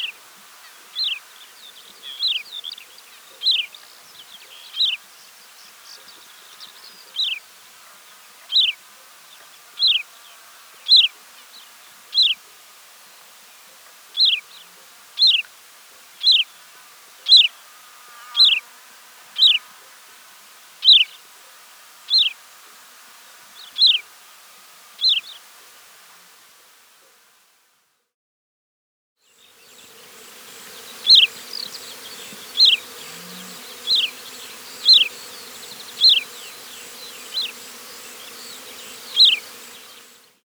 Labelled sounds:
Horsfield's Bronze Cuckoo (Chrysococcyx basalis)
- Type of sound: call